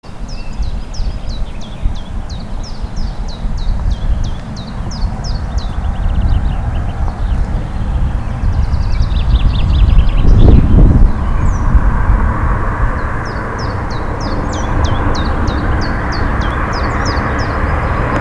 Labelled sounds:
Common Chiffchaff (Phylloscopus collybita)
- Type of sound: song
- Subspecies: abietinus
- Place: Beloretskiy rayon, Respublika Bashkortostan, Russian Federation
- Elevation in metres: 440
- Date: 2016-05-07 07:30